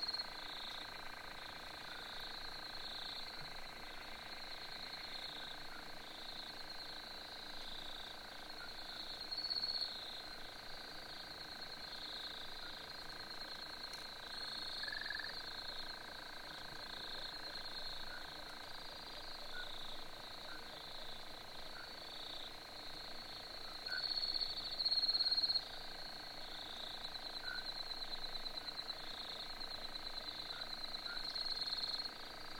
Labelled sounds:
Rufous-cheeked Nightjar (Caprimulgus rufigena)
- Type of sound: call